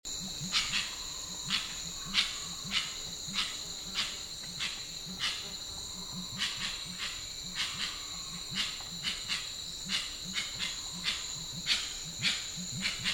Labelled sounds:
Grey-winged Trumpeter (Psophia crepitans)
- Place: PNN Chiribiquete, cunaré- Amú, Colombia
- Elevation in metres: 350
- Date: 2001-01-02